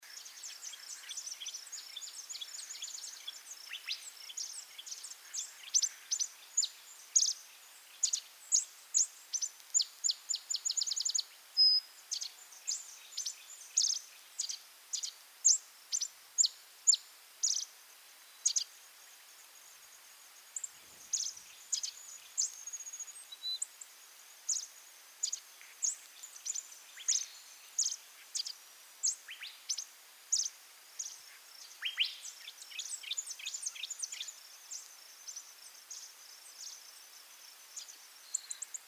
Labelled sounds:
Botteri's Sparrow (Peucaea botterii)
- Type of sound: song
- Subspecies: arizonae
- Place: Buenos Aires National Wildlife Refuge, Pima County, Arizona, United States
- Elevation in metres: 1100
- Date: 2011-08-17 19:45
- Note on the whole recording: after sunset, 2nd cut